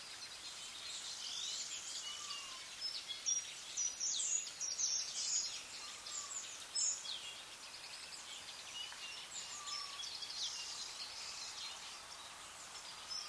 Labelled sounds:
Short-toed Treecreeper (Certhia brachydactyla)